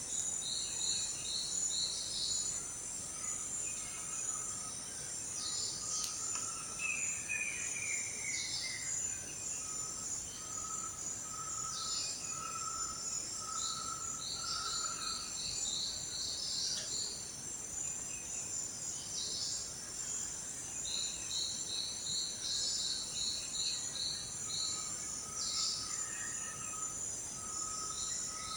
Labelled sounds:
Great Tinamou (Tinamus major)
- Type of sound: song